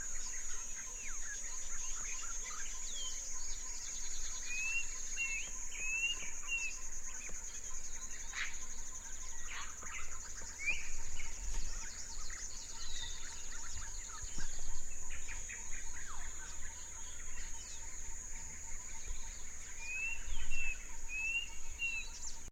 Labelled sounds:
Klaas's Cuckoo (Chrysococcyx klaas)
- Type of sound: song